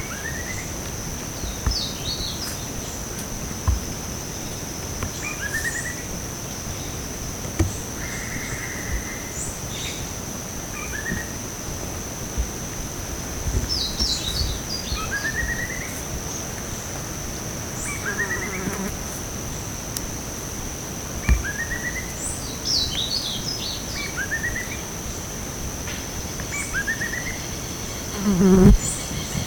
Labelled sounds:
Blackish-blue Seedeater (Amaurospiza moesta)
- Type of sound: song